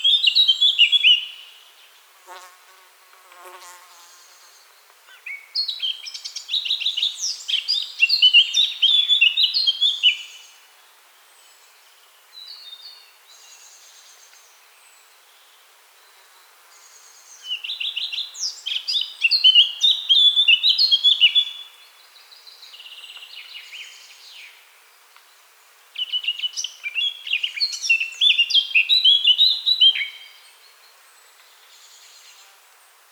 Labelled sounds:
Eurasian Blackcap (Sylvia atricapilla)
- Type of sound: song